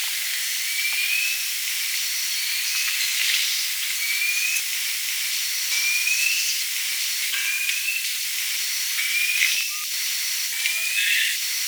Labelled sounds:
Streaked Wren-Babbler (Gypsophila brevicaudata)
- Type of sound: song
- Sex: male
- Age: adult
- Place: Soraipung, Dehing Patkai Wildlife Sanctuary, Assam, India
- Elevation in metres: 170
- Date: 2024-02-10 09:30
- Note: recording rather strongly edited to cut out disturbances (barking dogs and singing gibbons), pauses between calls not original but roughly restored to original length